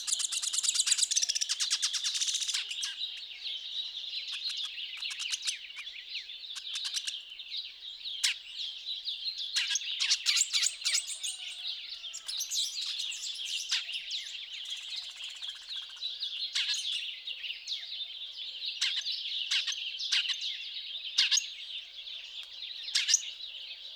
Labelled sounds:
White-throated Towhee (Melozone albicollis)